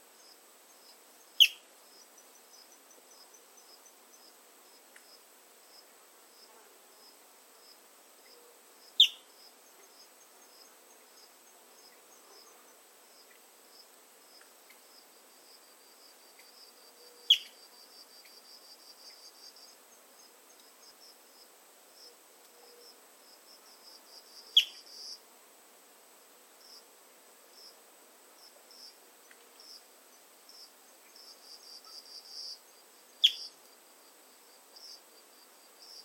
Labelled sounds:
Pearly-vented Tody-Tyrant (Hemitriccus margaritaceiventer)
- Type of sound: call
- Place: Inajá, State of Paraná, Brazil
- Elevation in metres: 280
- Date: 2021-10-18 17:00